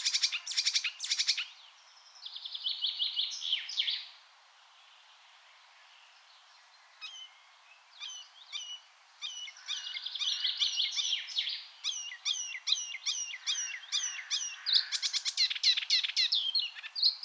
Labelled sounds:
Icterine Warbler (Hippolais icterina)
- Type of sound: song